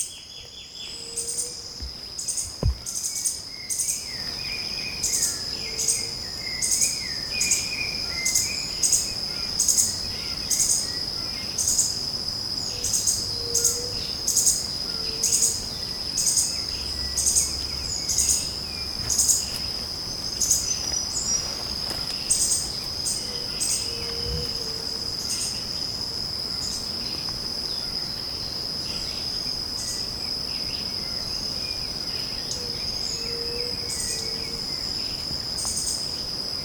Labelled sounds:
Sharp-tailed Streamcreeper (Lochmias nematura)
- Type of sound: song
- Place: PP Urugua-i, Misiones, Argentina
- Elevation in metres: 320
- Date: 2018-12-02 09:00